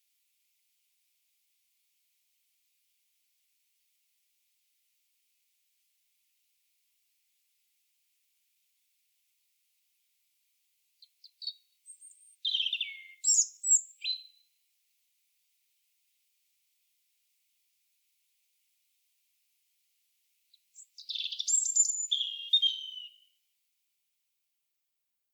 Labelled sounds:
European Robin (Erithacus rubecula)
- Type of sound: song